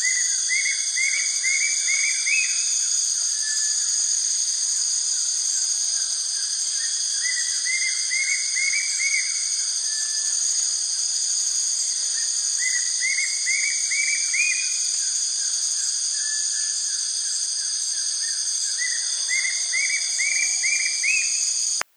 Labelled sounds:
Bright-rumped Attila (Attila spadiceus)
- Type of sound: song